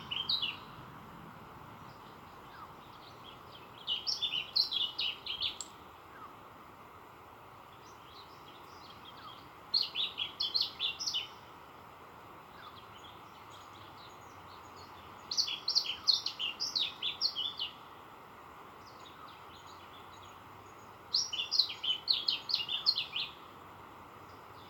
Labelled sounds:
Lemon-bellied Flyrobin (Microeca flavigaster)
- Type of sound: dawn song